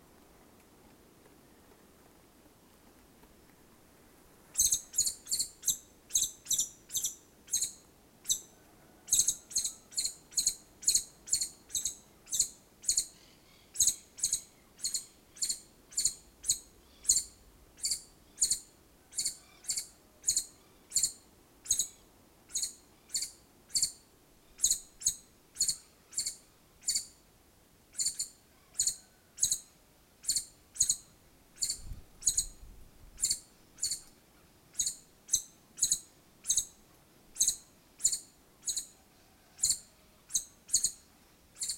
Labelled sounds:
Scimitar-billed Woodcreeper (Drymornis bridgesii)
- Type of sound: call
- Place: Parque Nacional Teniente Enciso, Boqueron, Paraguay
- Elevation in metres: 255
- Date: 2012-06-02 07:46
- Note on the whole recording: Distance to mic. 25m. Possibly alarm call?